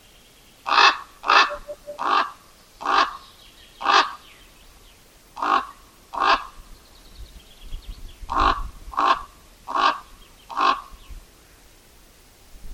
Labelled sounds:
Northern Raven (Corvus corax)
- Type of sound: call